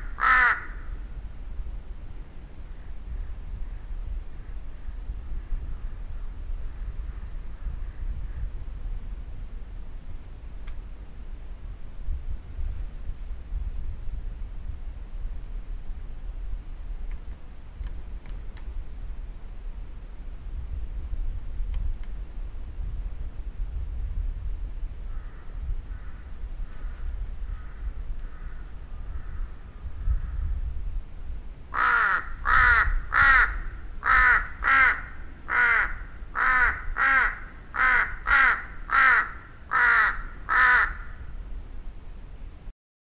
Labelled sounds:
Large-billed Crow (Corvus macrorhynchos)
- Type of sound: call